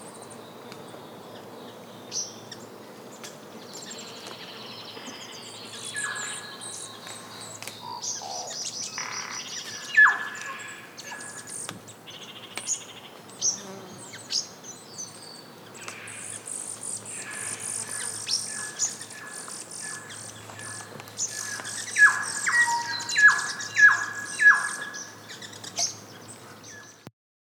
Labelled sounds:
Whitehead (Mohoua albicilla)